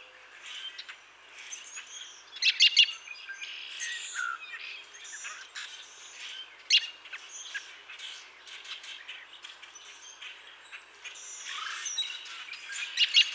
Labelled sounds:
American Robin (Turdus migratorius)
- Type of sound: call